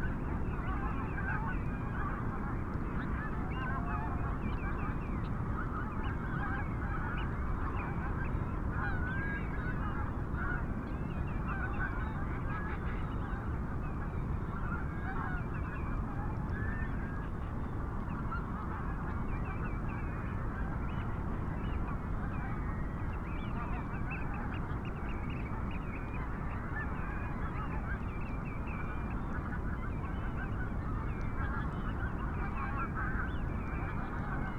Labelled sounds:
Pink-footed Goose (Anser brachyrhynchus)